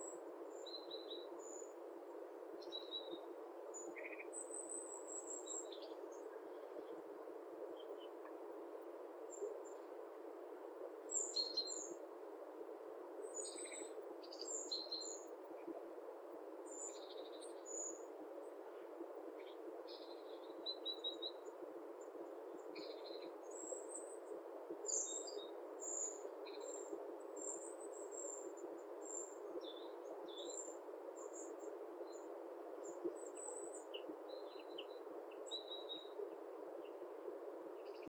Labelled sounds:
Great Tit (Parus major)